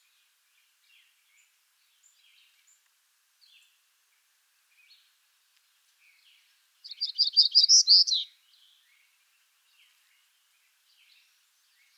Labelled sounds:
Black-throated Grey Warbler (Setophaga nigrescens)
- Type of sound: song